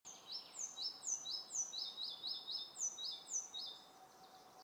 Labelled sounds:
Red-breasted Flycatcher (Ficedula parva)
- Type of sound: song
- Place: Segeberg (near Negernbötel), Schleswig-Holstein, Germany
- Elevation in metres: 50
- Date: 2015-05-20 07:00